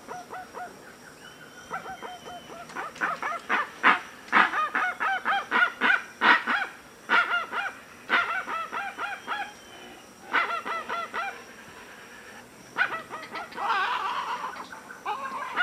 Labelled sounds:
Chestnut-bellied Guan (Penelope ochrogaster)
- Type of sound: alarm call